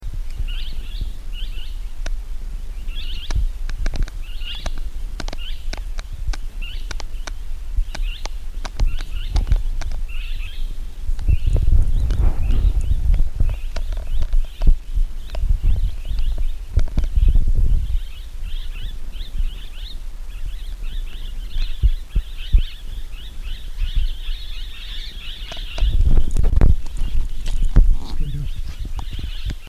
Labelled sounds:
Barred Parakeet (Bolborhynchus lineola)
- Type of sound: flight call
- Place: Oxapampa, Pasco, Peru
- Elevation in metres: 2500
- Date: 2003-06-23 17:00
- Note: Call from a flock